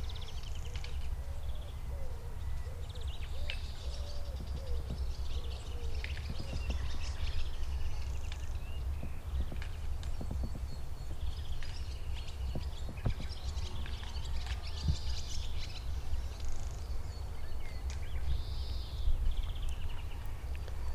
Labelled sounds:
Barn Swallow (Hirundo rustica)
- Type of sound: song